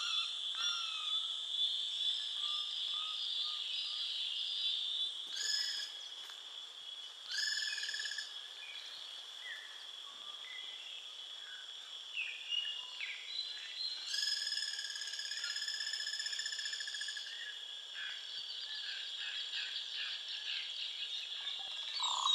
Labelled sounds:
Guira Cuckoo (Guira guira)